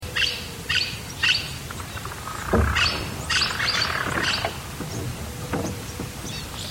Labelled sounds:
Red-throated Piping Guan (Pipile cujubi)
- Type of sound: wing display
- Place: Flor d'Oro, Noel Kempff Mercado NP, Santa Cruz, Bolivia
- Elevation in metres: 200
- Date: 2001-10-03 10:00